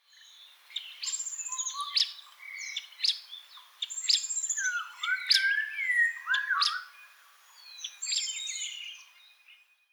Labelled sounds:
Asian Emerald Cuckoo (Chrysococcyx maculatus)
- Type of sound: song
- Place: Muang Nan Highlands - Forest NW, Luang Prabang, Laos
- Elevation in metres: 1400
- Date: 2023-04-16 07:30